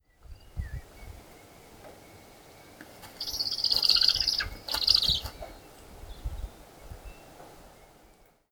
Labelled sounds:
Egyptian Vulture (Neophron percnopterus)
- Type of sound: alarm call, call
- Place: Valle de Escuain, Huesca, Aragón, Spain
- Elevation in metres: 1400
- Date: 2021-06-01 13:30
- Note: Noise-reduction -5db Normalized -6db